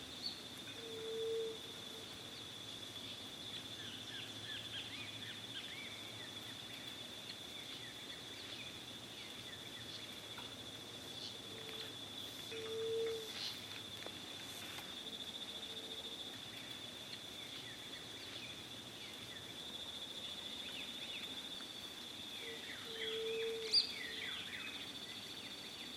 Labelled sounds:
White-tipped Dove (Leptotila verreauxi)
- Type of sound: song
- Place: Caturaí-Goiás Rio dos peixes, Brazil
- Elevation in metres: 700
- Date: 2023-05-09 6:26